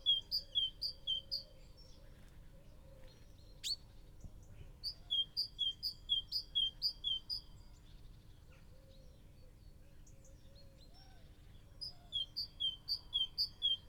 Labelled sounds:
Great Tit (Parus major)
- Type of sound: call